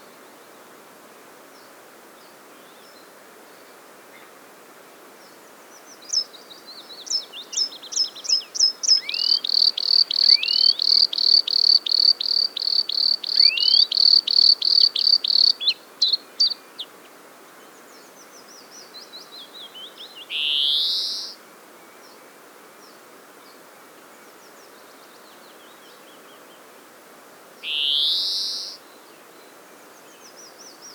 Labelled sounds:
Bluethroat (Luscinia svecica)
- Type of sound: song